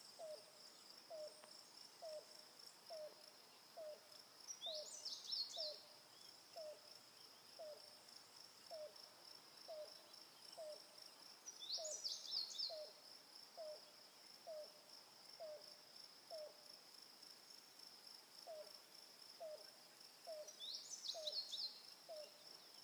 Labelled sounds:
Yellow-billed Cuckoo (Coccyzus americanus)
- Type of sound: song
- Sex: male
- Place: Franklin Township, Somerset County, New Jersey, United States
- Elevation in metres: 30
- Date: 2015-06-18 07:30